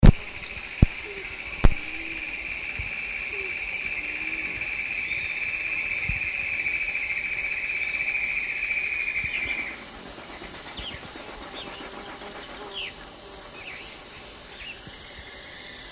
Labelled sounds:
Plain-brown Woodcreeper (Dendrocincla fuliginosa)
- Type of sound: song
- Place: Puerto Lopez, Meta, Colombia
- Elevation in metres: 170
- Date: 2013-03-02 04:00